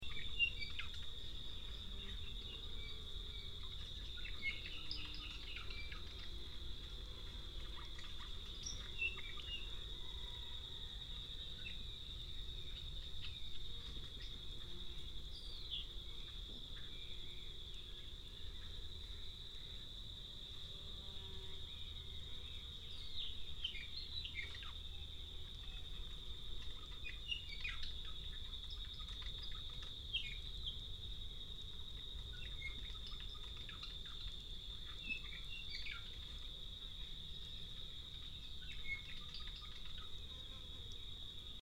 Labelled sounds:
Apapane (Himatione sanguinea)
- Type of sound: song
- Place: Kauai (near Hanapepe), Kauai County, Hawaii, United States
- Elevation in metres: 1300
- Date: 2019-10-08 06:59